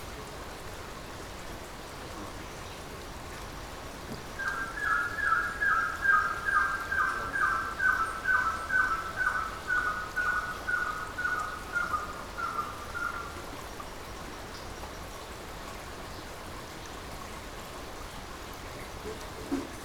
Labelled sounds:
Dark-backed Wood Quail (Odontophorus melanonotus)
- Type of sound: song
- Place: Reserva Natural río Ñambí, Vereda el Barro, Altaquer, Barbacoas, Nariño., Colombia
- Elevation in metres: 1100
- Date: 2014-02-06 08:04
- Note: Distance: 60 m to mic. ID accurancy: 75%. Habitat: understory of Low montane rain forest. Code: NAMBI _1721. TASCAM DR 100 MKII with internal mic